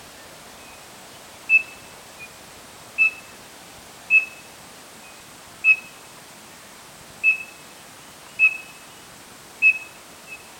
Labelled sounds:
Giant Nuthatch (Sitta magna)
- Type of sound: begging call, call
- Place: Mon Pin (near Mae Sun), Amphoe Fang, Chang Wat Chiang Mai, Thailand
- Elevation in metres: 1700
- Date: 1983-02-08 11:00